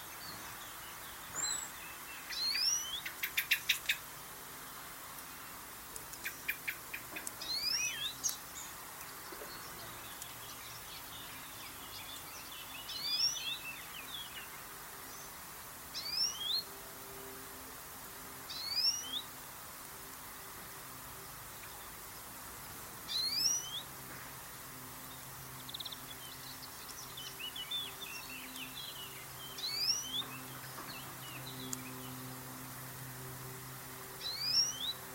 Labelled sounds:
European Greenfinch (Chloris chloris)
- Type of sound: call